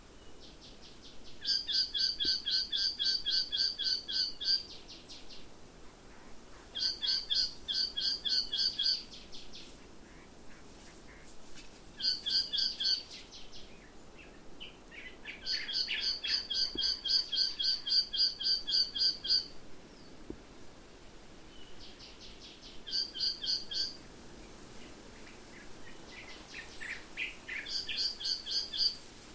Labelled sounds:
Rwenzori Apalis (Oreolais ruwenzorii)
- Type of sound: song
- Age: adult
- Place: Bufumbira (near Bwanjebe), Wilaya ya Kisoro, Mkoa wa Magharibi, Uganda
- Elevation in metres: 2600
- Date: 2005-11-20 10:00
- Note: No modification. No exact coordinates, along the trail to the gorge of Mt. Sabinyo